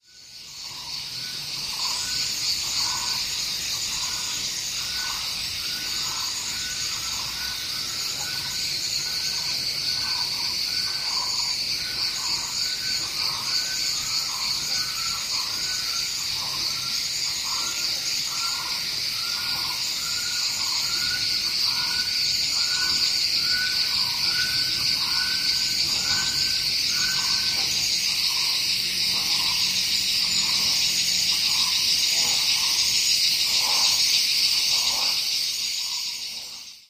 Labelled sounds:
Malayan Partridge (Arborophila campbelli)
- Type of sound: song
- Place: Fraser's Hill, Pahang, Malaysia
- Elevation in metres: 1200
- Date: 2013-07-22 09:30